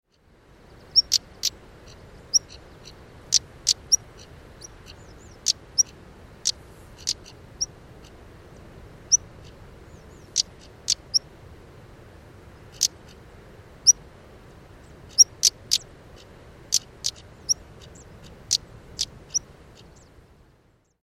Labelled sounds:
European Stonechat (Saxicola rubicola)
- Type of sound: call
- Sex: female, male
- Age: adult
- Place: Dunas de Basoñas, Porto do Son, Galicia, Spain
- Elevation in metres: 10
- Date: 2023-04-09 12:30